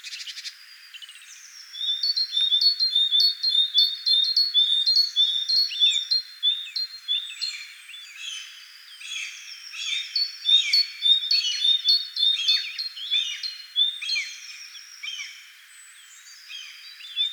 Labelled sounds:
Great Tit (Parus major)
- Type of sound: song